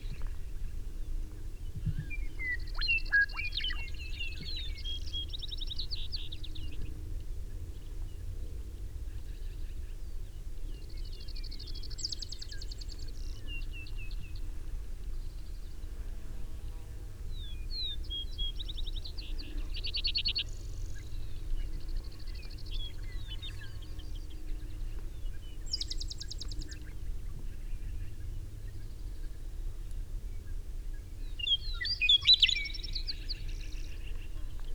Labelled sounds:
Western Meadowlark (Sturnella neglecta)
- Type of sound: Highway noise, call, song
- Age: adult
- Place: Adobe Hills, Elko County, Nevada, United States
- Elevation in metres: 1900
- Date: 2021-06-15 06:30
- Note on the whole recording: Recording is normalized. Bird singing in rolling hills of Big Sagebrush, bitterbrush, and rabbitbrush